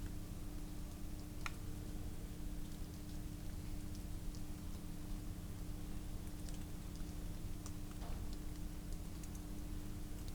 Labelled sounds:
Tawny Owl (Strix aluco)
- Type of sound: call